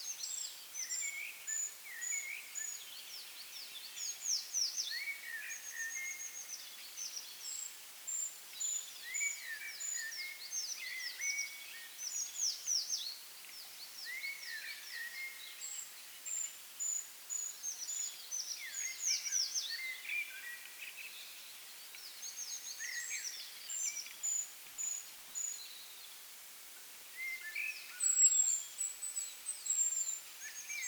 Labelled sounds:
Hazel Grouse (Tetrastes bonasia)
- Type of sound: song